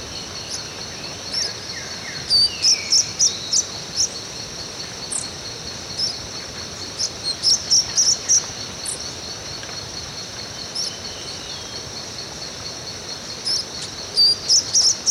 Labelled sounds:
Dusky-billed Parrotlet (Forpus modestus)
- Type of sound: song